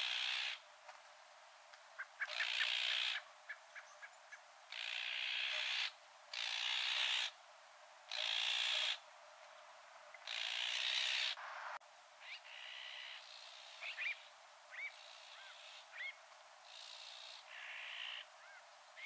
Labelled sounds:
Iberian Magpie (Cyanopica cooki)
- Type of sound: call